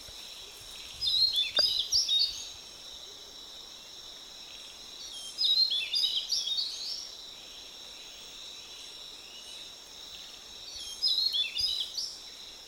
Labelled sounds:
Black-headed Nightingale-Thrush (Catharus mexicanus)
- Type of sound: Song
- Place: TCU Research Station, Costa Rica
- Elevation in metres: 750
- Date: 2011-05-22 05:15